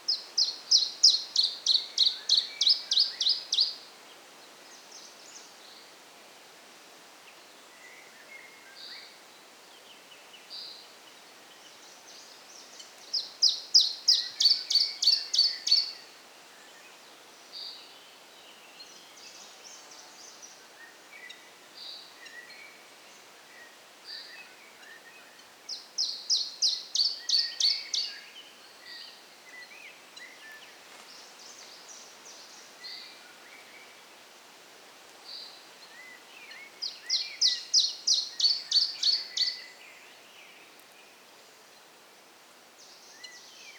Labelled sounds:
Common Chiffchaff (Phylloscopus collybita)
- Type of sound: song